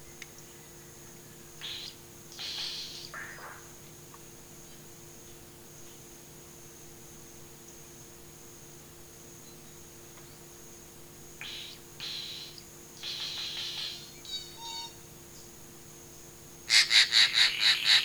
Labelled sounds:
Inca Jay (Cyanocorax yncas)
- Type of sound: call